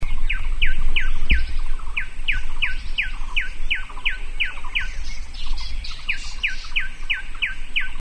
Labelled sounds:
Pin-striped Tit-Babbler (Mixornis gularis)
- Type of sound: song
- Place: Tea estate near Kaziranga National Park, India
- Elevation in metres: 100
- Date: 2011-04-14 09:45
- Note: Pin-striped Tit-Babbler